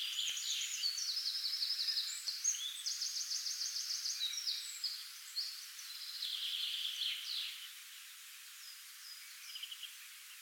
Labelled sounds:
Eurasian Wren (Troglodytes troglodytes)
- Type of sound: song